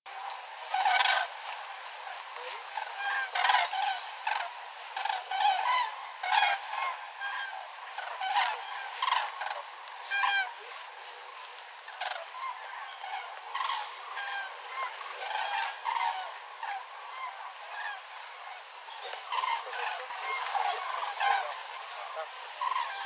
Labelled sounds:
Common Crane (Grus grus)
- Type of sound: flight call
- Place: Arrondissement de Vitry-le-François (near Arrigny), Marne, Grand Est, France
- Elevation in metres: 140
- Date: 2021-11-14 07:44
- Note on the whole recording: AUDACITY Filtre Passe Haut 500 Hz et 48 dB